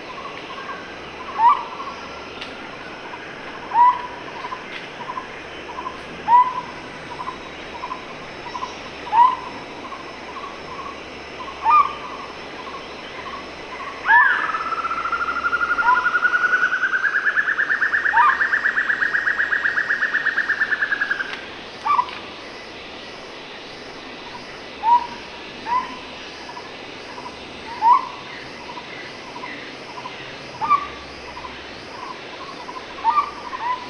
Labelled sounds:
Green-eared Barbet (Psilopogon faiostrictus)
- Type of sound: call